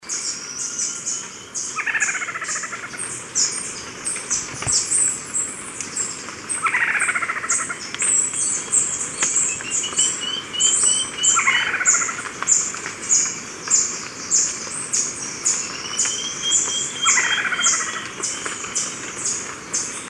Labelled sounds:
Golden-headed Quetzal (Pharomachrus auriceps)
- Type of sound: call
- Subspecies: auriceps
- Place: Napo: Cord. de los Guacamayos (1700-1800 m), Ecuador
- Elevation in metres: 1700
- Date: 1992-10-10 6:15